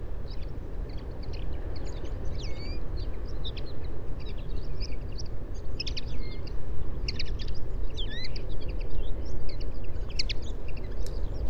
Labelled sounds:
Common Linnet (Linaria cannabina)
- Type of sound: flight call
- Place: Pointe d'Agon (near Agon-Coutainville), Manche, Normandy, France
- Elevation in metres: 10
- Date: 2023-10-01 09:00